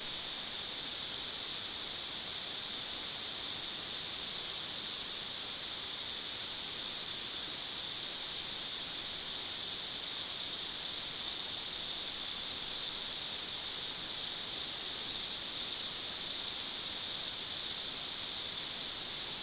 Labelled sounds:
Equatorial Greytail (Xenerpestes singularis)
- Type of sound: song
- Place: La Guatemala, along the Rio Zuñag, Tungurahua, Ecuador
- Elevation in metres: 1300
- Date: 2011-01-04
- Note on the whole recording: Two birds singing overhead, in response to playback